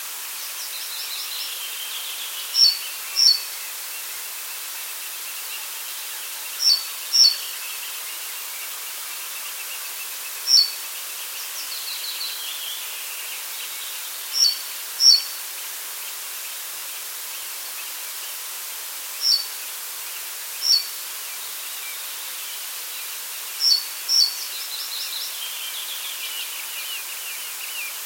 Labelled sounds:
Common Reed Bunting (Emberiza schoeniclus)